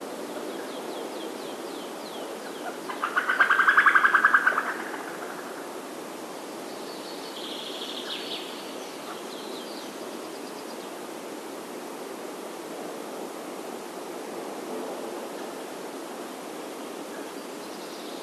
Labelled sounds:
Common Cuckoo (Cuculus canorus)
- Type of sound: trillern
- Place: Siebentischwald, Augsburg, Bavarian Swabia, Bavaria, Germany
- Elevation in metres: 500
- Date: 2014-05-26 10:00
- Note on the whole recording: in mixed forest - sound was trapped -- at sec. 00:01, 00:47, 04:16, 05:23, A better filtered version of this ID is now XC192901